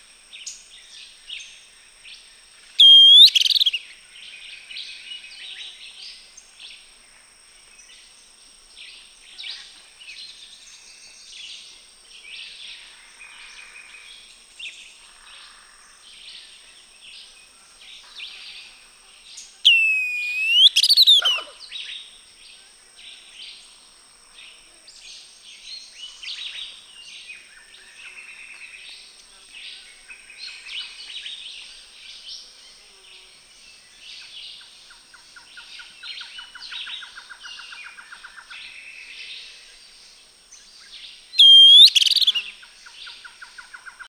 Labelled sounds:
Flammulated Flycatcher (Ramphotrigon flammulatum)
- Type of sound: song